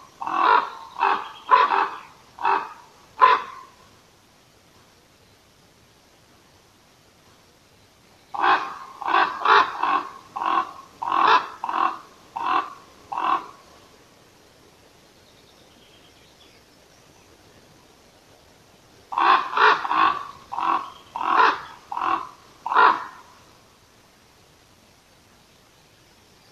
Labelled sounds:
Northern Raven (Corvus corax)
- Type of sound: call